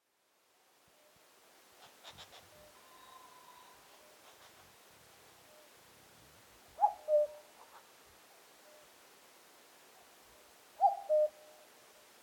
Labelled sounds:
Common Cuckoo (Cuculus canorus)
- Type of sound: flight call, interaction calls of male and female, song
- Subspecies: canorus
- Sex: female, male
- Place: Muraviovka Park, Russian Federation
- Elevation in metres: 120
- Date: 2016-06-09 13:30